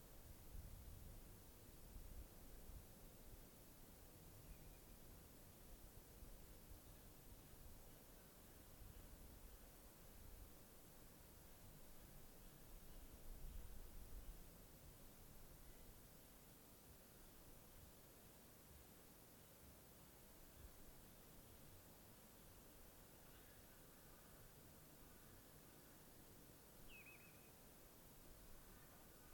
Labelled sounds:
Common Redshank (Tringa totanus)
- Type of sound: nocturnal flight call
- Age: adult
- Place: Kinloch, Isle of Rum, Scotland, United Kingdom
- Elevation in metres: 10
- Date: 2021-04-15 21:36